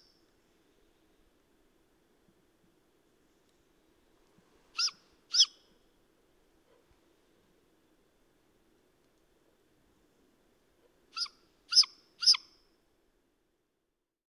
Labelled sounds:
Great Grey Owl (Strix nebulosa)